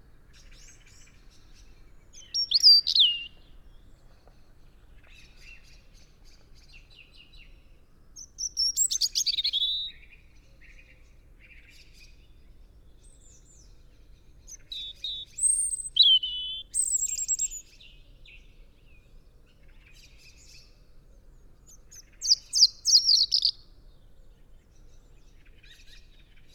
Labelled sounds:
European Robin (Erithacus rubecula)
- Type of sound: song